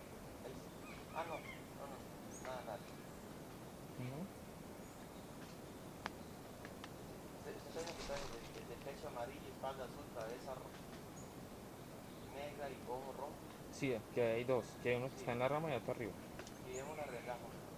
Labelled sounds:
Southern Mountain Cacique (Cacicus chrysonotus)